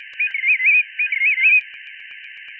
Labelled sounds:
Willet (Tringa semipalmata)
- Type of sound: song
- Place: Brigantine National Wildlife Refuge, NJ, United States
- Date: 1997-06-11
- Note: territorial song